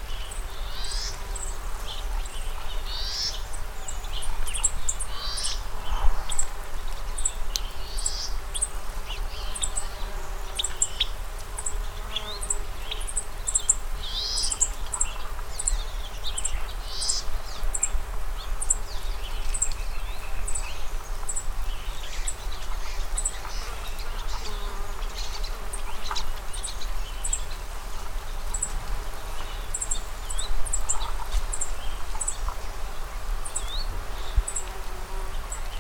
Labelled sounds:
Warbling Vireo (Vireo gilvus)
- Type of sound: adult Recorded on a Marantz PMD661 recorder using a Sennheiser ME66 microphone. playback-used:no